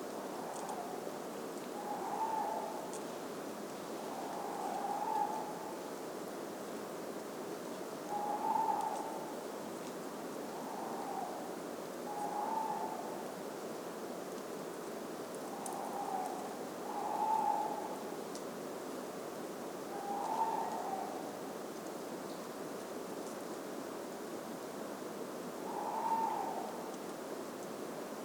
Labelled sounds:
Tawny Owl (Strix aluco)
- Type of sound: song